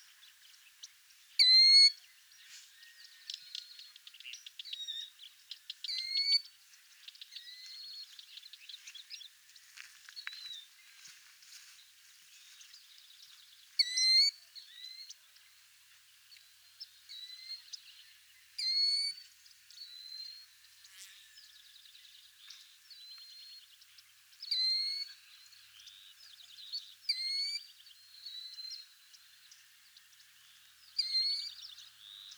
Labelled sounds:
Killdeer (Charadrius vociferus)
- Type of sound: alarm call
- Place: Teotitlán del Valle, Teotitlán del Valle, Oaxaca, Mexico
- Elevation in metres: 1700
- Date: 2021-02-09 09:30